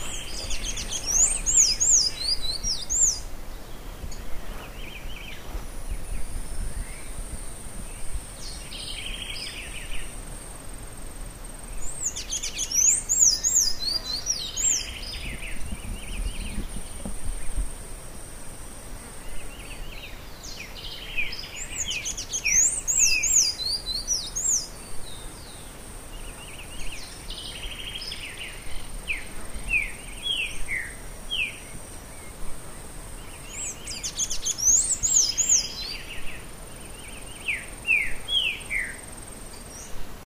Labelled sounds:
Sayaca Tanager (Thraupis sayaca)
- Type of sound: song